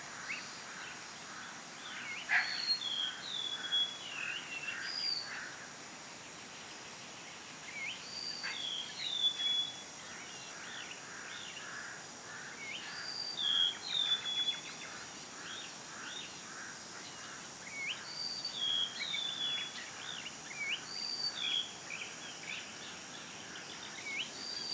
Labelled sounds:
Golden-bellied Gerygone (Gerygone sulphurea)
- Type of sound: song, subsong
- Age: adult
- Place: Rear View Lake (near Santa Rosa), Laguna, Calabarzon, Philippines
- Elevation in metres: 100
- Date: 2023-06-26 06:00